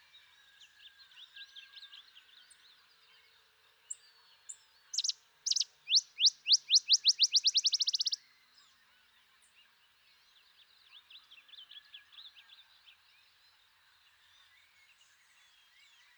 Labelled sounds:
Botteri's Sparrow (Peucaea botterii)
- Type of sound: song